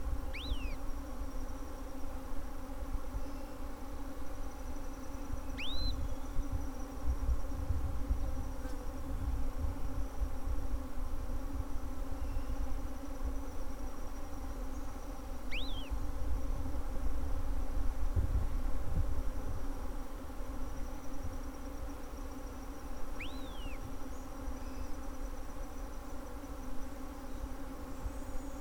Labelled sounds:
Long-tailed Tyrant (Colonia colonus)
- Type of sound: song